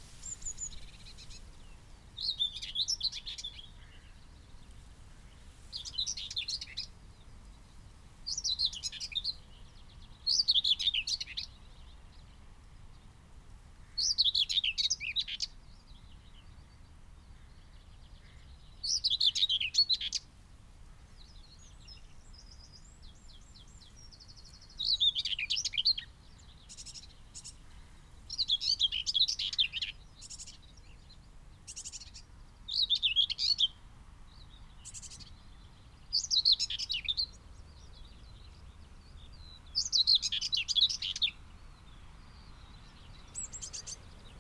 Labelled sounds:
Common Whitethroat (Curruca communis)
- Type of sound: song